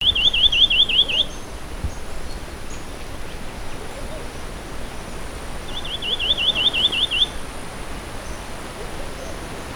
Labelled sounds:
Ashy-headed Greenlet (Hylophilus pectoralis)
- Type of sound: song
- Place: Itapiranga, Amazonas, Brazil
- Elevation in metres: 10
- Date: 2016-07-02 08:30